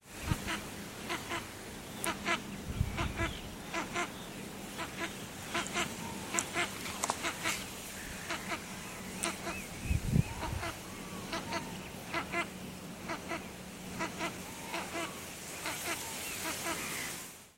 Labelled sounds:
Northern Shoveler (Spatula clypeata)
- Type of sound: alarm call
- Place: Paldiski linn, Harju maakond, Estonia
- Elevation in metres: 0
- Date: 2016-06-13 06:00